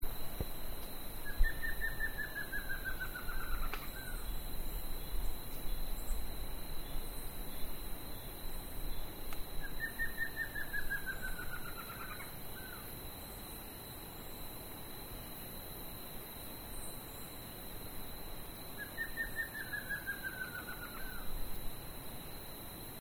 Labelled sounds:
Plain Antvireo (Dysithamnus mentalis)
- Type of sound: song
- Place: SFF Otun-Quimbaya, Pereira, Risaralda, C Andes, Colombia
- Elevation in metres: 1950
- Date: 2011-08-05 7:00